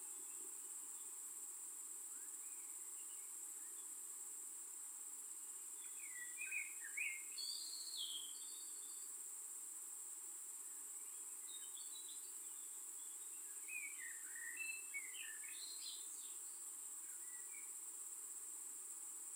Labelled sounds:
Common Blackbird (Turdus merula)
- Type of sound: song